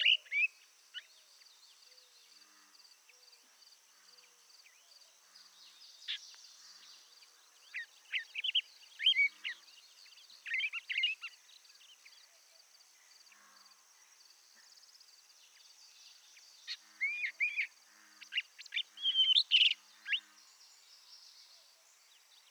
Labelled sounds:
Crissal Thrasher (Toxostoma crissale)